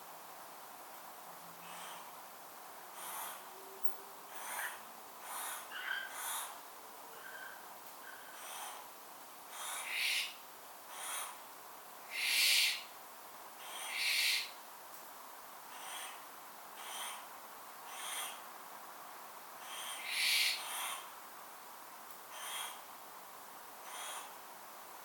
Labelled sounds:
Western Barn Owl (Tyto alba)
- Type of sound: begging call, hatchling or nestling
- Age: nestling
- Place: Kreisfreie Stadt Köln (near Köln), Köln, Nordrhein-Westfalen, Germany
- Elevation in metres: 50
- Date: 2021-07-25 03:00
- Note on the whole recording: chicks in box, recorded with audiomoth, noise reduction in audacity, location not precise for obvious reasons